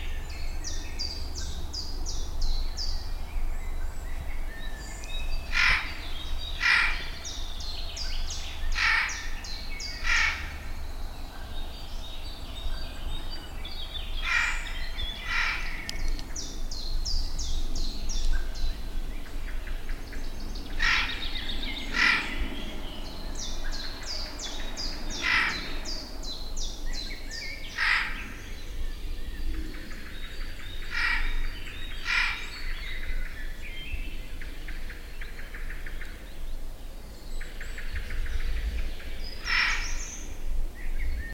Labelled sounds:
Eurasian Jay (Garrulus glandarius)
- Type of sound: call